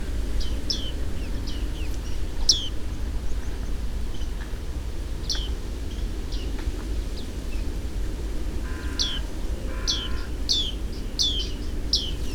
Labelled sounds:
Bearded Reedling (Panurus biarmicus)
- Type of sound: call
- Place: Suffolk Coastal District (near Saxmundham), Suffolk, England, United Kingdom
- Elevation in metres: 0
- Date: 2012-09-12 07:32